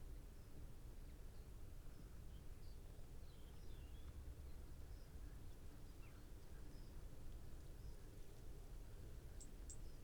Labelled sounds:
Yellowhammer (Emberiza citrinella)
- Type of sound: call